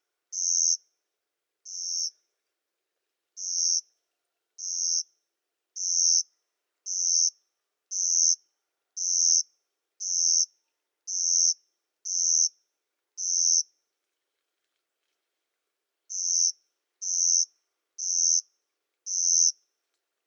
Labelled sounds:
Baikal Bush Warbler (Locustella davidi)
- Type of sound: song